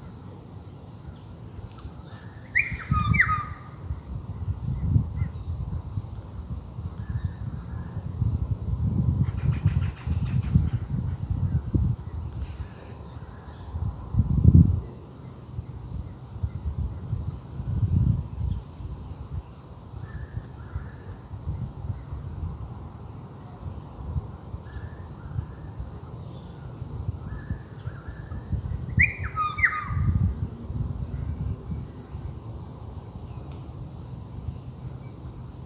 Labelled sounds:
Pied Currawong (Strepera graculina)
- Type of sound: call